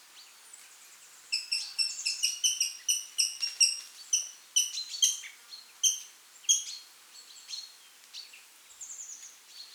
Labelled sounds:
Water Rail (Rallus aquaticus)
- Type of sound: alarm call, bird flying between two trees, flight call, short calls
- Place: Armorique Natural Regional Park (near Ouessant), Finistère, Bretagne, France
- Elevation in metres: 30
- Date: 2021-11-11 08:00